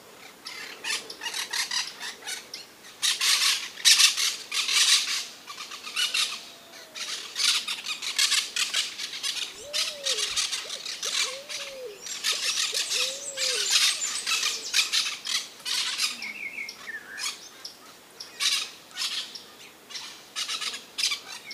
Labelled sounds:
Brown-throated Parakeet (Eupsittula pertinax)
- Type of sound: call
- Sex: female, male
- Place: Rey Zamuro, San Martin, Meta, Colombia
- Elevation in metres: 248
- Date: 2022-03-13 15:36